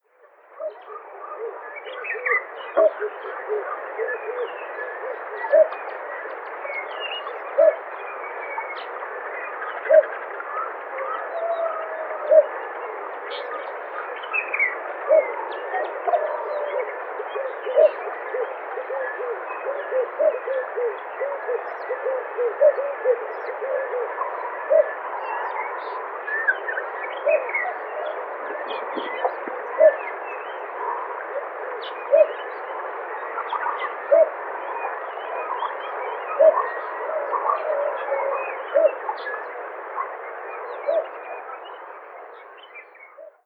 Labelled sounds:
Little Bittern (Ixobrychus minutus)
- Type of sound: call
- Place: Klerksdorp, Southern DC, North West, South Africa
- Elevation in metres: 1300
- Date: 2019-09-21 07:30
- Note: Bird flew overhead and landing in thick reeds. Commenced calling Wind and passing car noise reduced